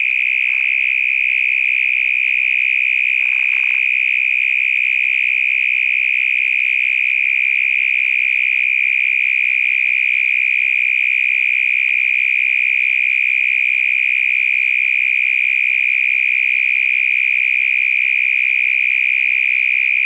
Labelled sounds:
African mole cricket (Gryllotalpa africana)
- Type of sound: calling song